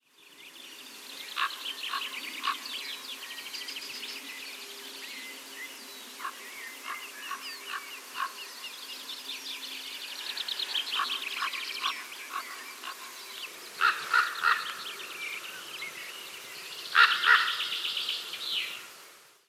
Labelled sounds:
Northern Raven (Corvus corax)
- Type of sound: call
- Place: Chartreuse mountains, France
- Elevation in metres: 1600
- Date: 2000-01-05 10:00